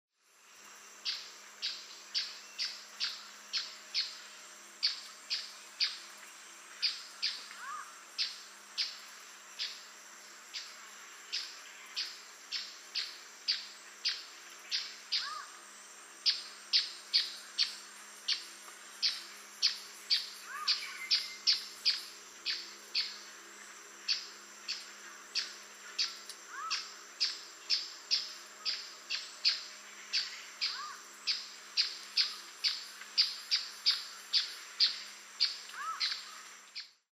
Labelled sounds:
Orinoco Softtail (Thripophaga cherriei)
- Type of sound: call
- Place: Matraca trail, Inirida, Guainia, Colombia
- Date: 2021-11-20 17:00